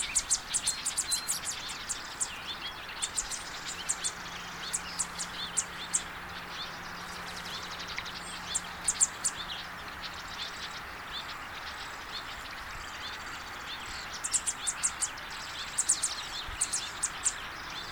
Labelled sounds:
American Yellow Warbler (Setophaga aestiva)